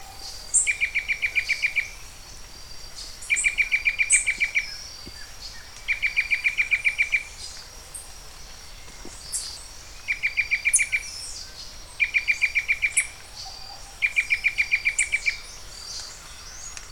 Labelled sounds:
Northern White-fringed Antwren (Formicivora intermedia)
- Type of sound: song
- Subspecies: orenocensis
- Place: Caño Colorado, Monagas 0 -, Venezuela
- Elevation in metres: 20
- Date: 1994-02-02